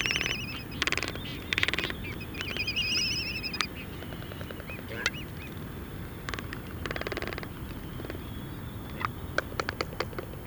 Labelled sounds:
Black-footed Albatross (Phoebastria nigripes)
- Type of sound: call